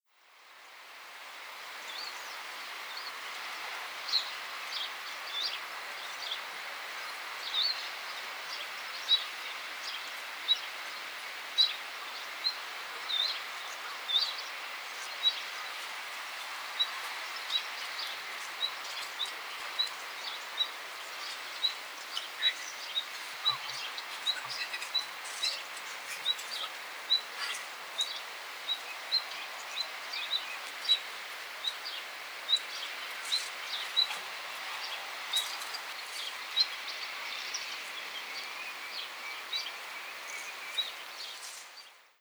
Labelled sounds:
Bluethroat (Luscinia svecica)
- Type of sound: alarm call
- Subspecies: cyanecula
- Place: Sentina Natural Regional Reserve, San Benedetto del Tronto, AP, Italy
- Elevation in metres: 0
- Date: 2019-03-28 14:00
- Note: A pair on passage, both feeding in the same section of the reed bed, don't know which of the two was alarming. The male has been visually identified as ssp. cyanecula, while female is just supposed to be so